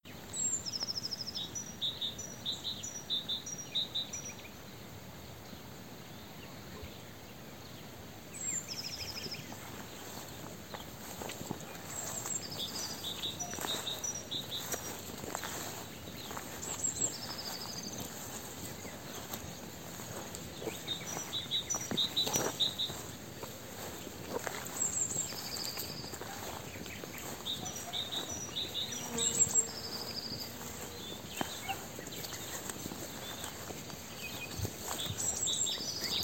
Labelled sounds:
Great Tit (Parus major)
- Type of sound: song, timbre metálico
- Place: Cuenca Alta del Manzanares (near Soto del Real), Madrid, Comunidad de Madrid, Spain
- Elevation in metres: 900
- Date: 2020-05-02 11:39